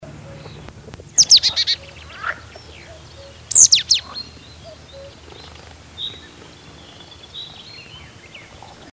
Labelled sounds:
Marsh Tit (Poecile palustris)
- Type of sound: call
- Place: Knudshoved Odde, Denmark
- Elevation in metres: 1
- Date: 2005-06-15 12:00
- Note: Tape ref. A 252-253